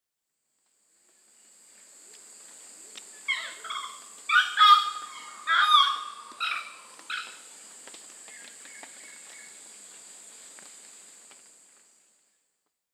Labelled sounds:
Orange-footed Scrubfowl (Megapodius reinwardt)
- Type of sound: song
- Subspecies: castanonotus
- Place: Cow Bay, Douglas Shire, Queensland, Australia
- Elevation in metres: 50
- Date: 2017-01-18 08:30